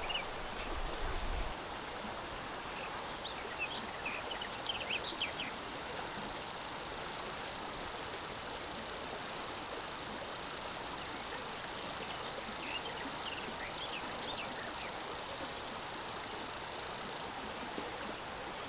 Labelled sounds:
Common Grasshopper Warbler (Locustella naevia)
- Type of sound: song